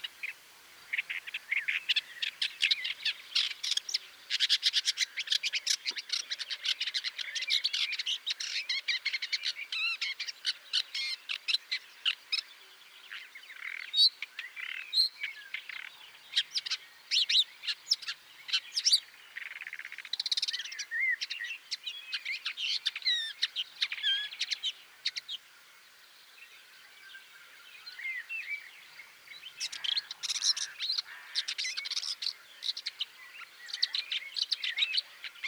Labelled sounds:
Woodchat Shrike (Lanius senator)
- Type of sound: song